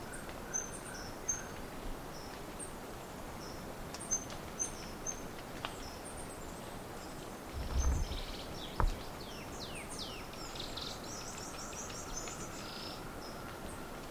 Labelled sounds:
Slaty Brushfinch (Atlapetes schistaceus)
- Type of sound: song